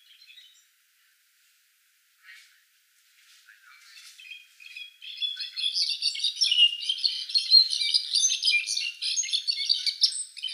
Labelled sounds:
Brown-backed Solitaire (Myadestes occidentalis)
- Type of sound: song